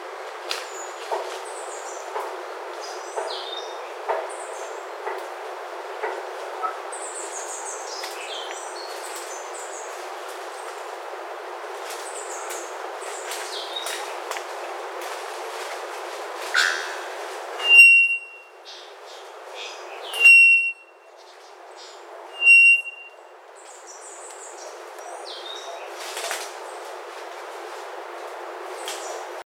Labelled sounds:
Three-wattled Bellbird (Procnias tricarunculatus)
- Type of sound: song